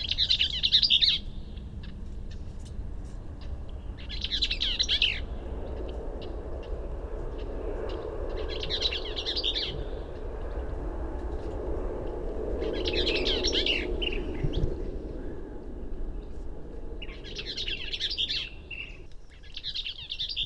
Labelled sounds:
Bell's Vireo (Vireo bellii)